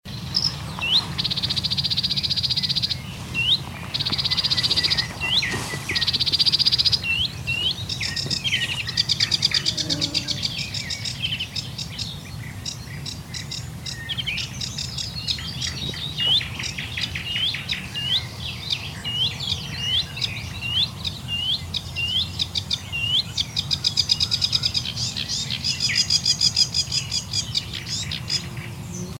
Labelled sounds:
Sedge Warbler (Acrocephalus schoenobaenus)
- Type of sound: song
- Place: Porsemosen, Denmark
- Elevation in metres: 10
- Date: 2010-06-05 06:45